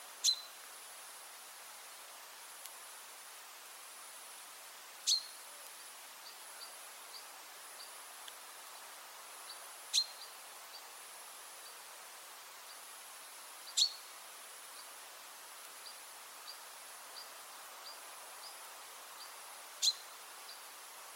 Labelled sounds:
Common Chaffinch (Fringilla coelebs)
- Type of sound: call
- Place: Pinhal da Gelfa (near Vila Praia de Âncora), Caminha, Viana do Castelo, Portugal
- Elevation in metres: 0
- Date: 2021-08-27 18:15